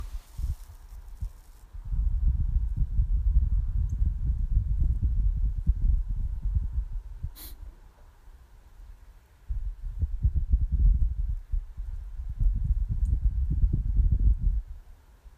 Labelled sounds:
Little Bunting (Emberiza pusilla)
- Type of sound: song
- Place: Citov, Přerov, Olomoucký kraj, Czech Republic
- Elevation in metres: 200
- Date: 2016-12-18 13:00